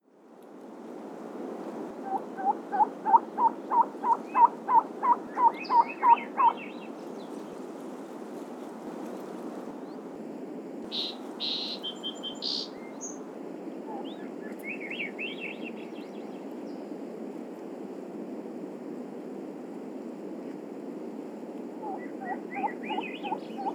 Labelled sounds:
Wild Turkey (Meleagris gallopavo)
- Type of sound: call
- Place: Los Osos, Montana de Oro State Park, Coon Creek Trail, California, United States
- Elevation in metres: 50
- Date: 2020-05-21 14:01